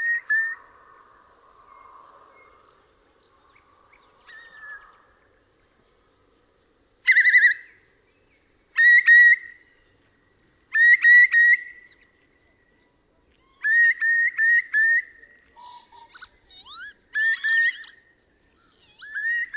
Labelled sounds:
Eurasian Curlew (Numenius arquata)